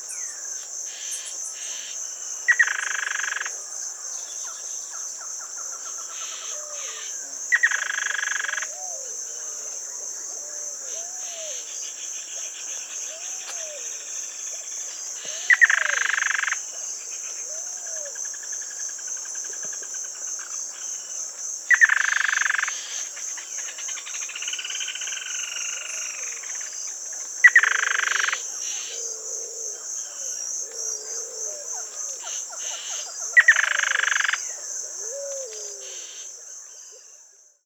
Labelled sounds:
Black-and-white Antbird (Myrmochanes hemileucus)
- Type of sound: song